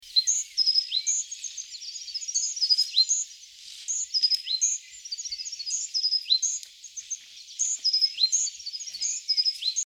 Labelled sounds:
African Blue Tit (Cyanistes teneriffae)
- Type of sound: song
- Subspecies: hedwigae
- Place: Comarca Centro (near Tejeda), Las Palmas, Canarias, Spain
- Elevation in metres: 900
- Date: 2017-02-18 07:30